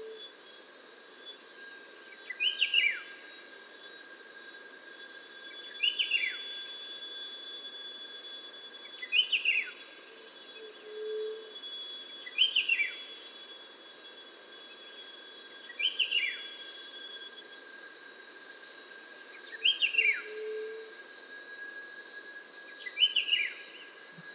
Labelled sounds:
Rufous-browed Peppershrike (Cyclarhis gujanensis)
- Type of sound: song